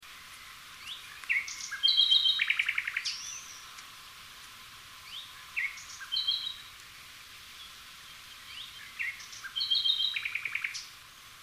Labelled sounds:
Common Nightingale (Luscinia megarhynchos)
- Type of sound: song
- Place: Alasjön, Vassunda, Uppland, Sweden
- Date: 1983-06-04